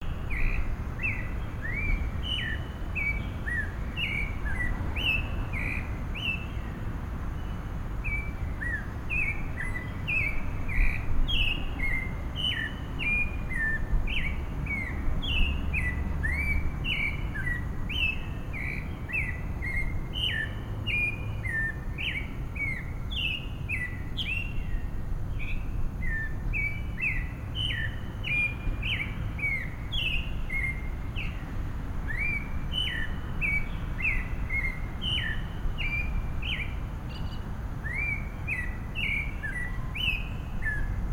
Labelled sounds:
Clay-colored Thrush (Turdus grayi)
- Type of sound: song
- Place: Costa del Este, near Panama City, Panama
- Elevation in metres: 0
- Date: 2017-03-21 05:07
- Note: About 1 hour before sunrise